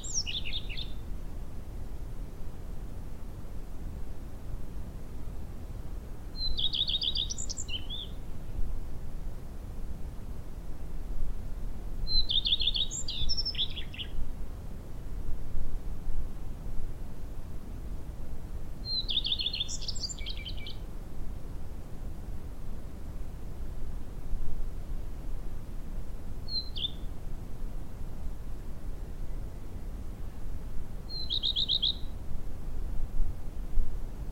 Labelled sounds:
Common Redstart (Phoenicurus phoenicurus)
- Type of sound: song